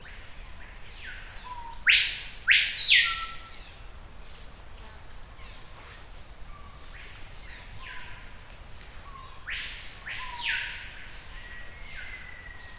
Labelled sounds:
Screaming Piha (Lipaugus vociferans)
- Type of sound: song
- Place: Carajás, Aguas Claras area, Pará, Brazil
- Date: 2005-01-11 10:45
- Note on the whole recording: ID certainty 100%. (Archiv. tape 352 side A track 16 seq. A)